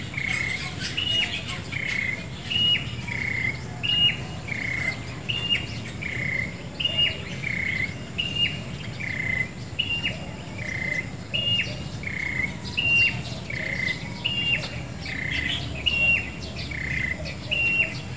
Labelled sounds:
Grey-backed Tailorbird (Orthotomus derbianus)
- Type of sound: call, song
- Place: San Pedro, Laguna, Calabarzon, Philippines
- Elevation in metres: 40
- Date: 2017-07-09 06:30
- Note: is this the same bird as XC377047 ?